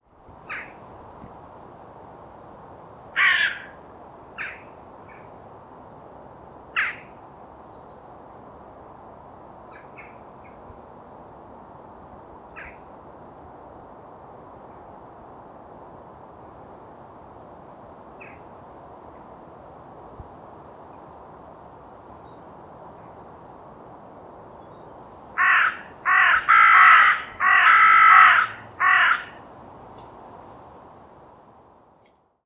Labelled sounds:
Carrion Crow (Corvus corone)
- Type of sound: alarm call, call, flight call
- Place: Coombe Country park, Coventry, Warwickshire, England, United Kingdom
- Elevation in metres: 80
- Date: 2020-10-15 17:02
- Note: Chasing a jackdaw off